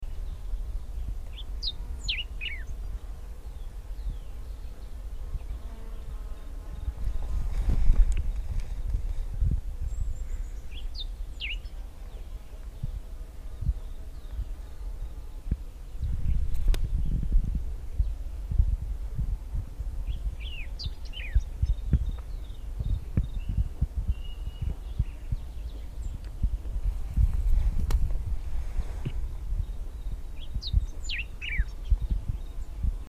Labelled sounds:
Golden-billed Saltator (Saltator aurantiirostris)
- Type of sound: song
- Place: Bit east of Celendin, Cajamarca, Peru
- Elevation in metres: 2500
- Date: 2006-10-03 08:00